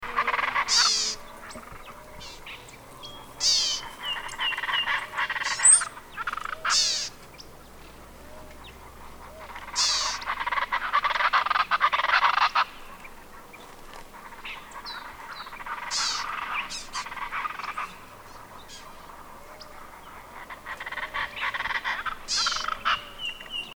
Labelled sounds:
White-lored Gnatcatcher (Polioptila albiloris)
- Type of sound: call
- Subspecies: vanrossemi
- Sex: male
- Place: Oaxaca: West of Tehuantepec (north of rd), Mexico
- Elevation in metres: 100
- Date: 2015-03-24 08:02
- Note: Same bird as XC274756